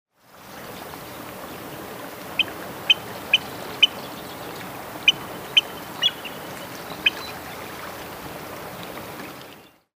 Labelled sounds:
American Avocet (Recurvirostra americana)
- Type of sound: call
- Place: north end of Garst Rd, Calipatria, Imperial County, California, United States
- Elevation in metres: -70
- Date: 2015-04-27 15:18